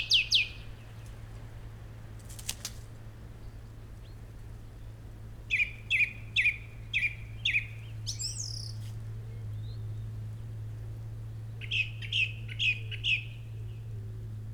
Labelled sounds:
Song Thrush (Turdus philomelos)
- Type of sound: song